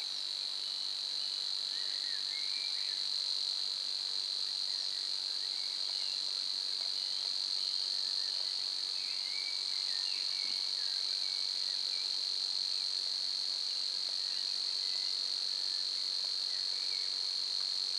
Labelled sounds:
Savi's Warbler (Locustella luscinioides)